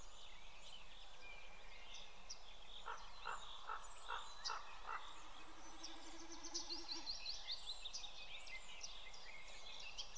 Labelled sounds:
Northern Raven (Corvus corax)